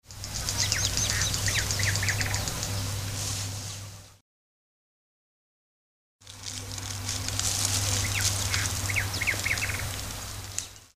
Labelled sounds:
Many-colored Rush Tyrant (Tachuris rubrigastra)
- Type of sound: song
- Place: Lake Huacarpay, Cusco, Peru
- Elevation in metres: 2500
- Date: 2011-11-10 17:30